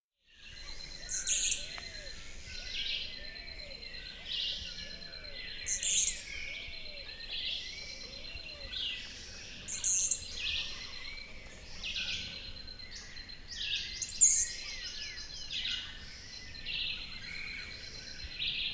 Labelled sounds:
Uniform Finch (Haplospiza unicolor)
- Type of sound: song
- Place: Parque Natural Augusto Rushi, São José dos Campos, SP, Brazil
- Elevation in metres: 750
- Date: 2011-10-02 08:00